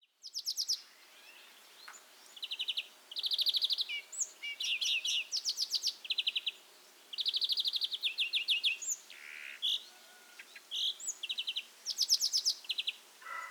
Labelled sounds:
European Greenfinch (Chloris chloris)
- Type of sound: song
- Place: Gmina Narewka (near Siemianówka), Powiat hajnowski, Podlaskie, Poland
- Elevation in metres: 150
- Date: 2021-07-19 04:33